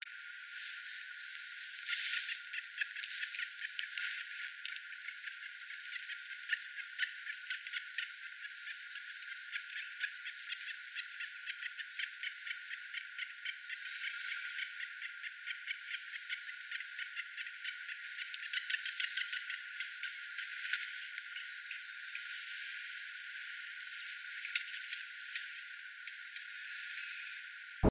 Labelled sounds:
White-backed Woodpecker (Dendrocopos leucotos)
- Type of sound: call
- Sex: male
- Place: Cheboksary, gorod Cheboksary, Республика Чувашская - Чувашия, Russian Federation
- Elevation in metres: 190
- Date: 2014-03-22 11:00